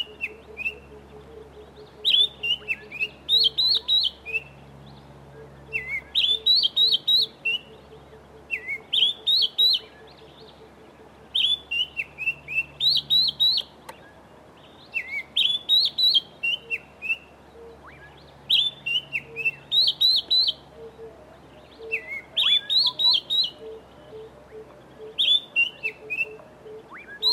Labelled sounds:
White-browed Scrub Robin (Cercotrichas leucophrys)
- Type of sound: song